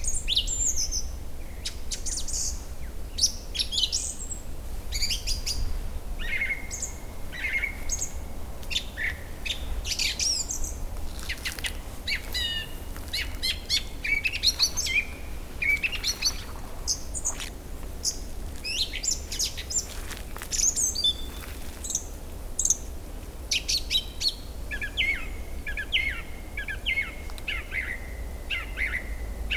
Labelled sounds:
Song Thrush (Turdus philomelos)
- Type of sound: song